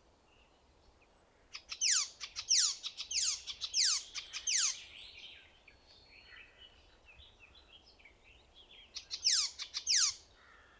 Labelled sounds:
Icterine Warbler (Hippolais icterina)
- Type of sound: song